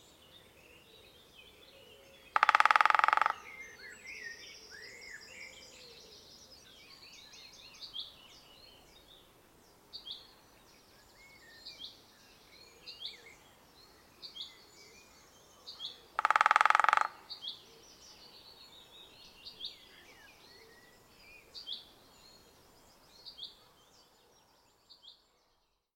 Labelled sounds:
Great Spotted Woodpecker (Dendrocopos major)
- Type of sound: drumming